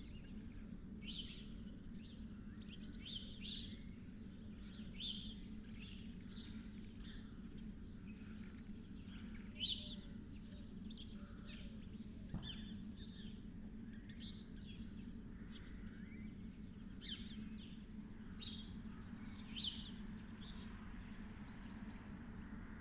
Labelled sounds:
Eurasian Tree Sparrow (Passer montanus)
- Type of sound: call